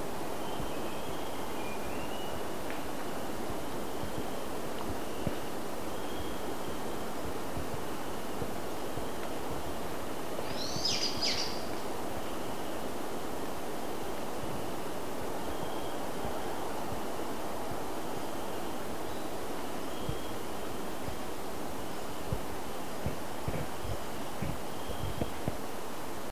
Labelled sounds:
White-banded Tyrannulet (Mecocerculus stictopterus)
- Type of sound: call